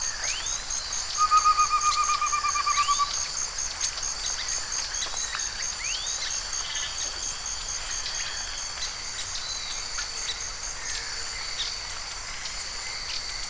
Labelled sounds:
Amazonian Pygmy Owl (Glaucidium hardyi)
- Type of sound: song
- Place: Carajás, Salobo area, Pará, Brazil
- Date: 2005-01-14 17:15
- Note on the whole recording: ID certainty 100%. (Archiv. tape 354 side B track 1 seq. A)